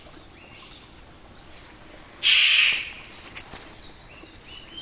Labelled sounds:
Victoria's Riflebird (Ptiloris victoriae)
- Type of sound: alarm call
- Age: adult
- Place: Lake Eacham, Tablelands Regional, Queensland, Australia
- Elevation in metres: 750
- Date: 2020-02-29 06:30
- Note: No modification. The bird was inside the forest, in mid-canopy